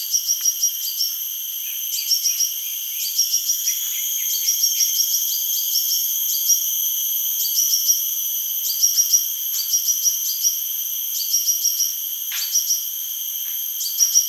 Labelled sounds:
Crimson Sunbird (Aethopyga siparaja)
- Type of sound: call
- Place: Kent Ridge Park, Singapore
- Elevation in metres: 30
- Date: 2020-06-26 10:24